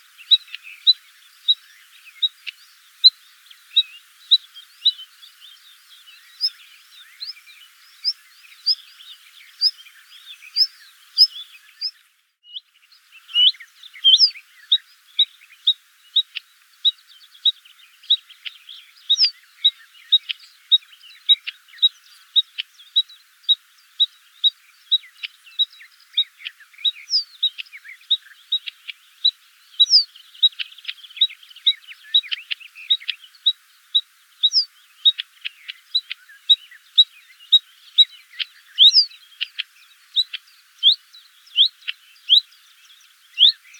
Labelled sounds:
Bluethroat (Luscinia svecica)
- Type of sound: alarm call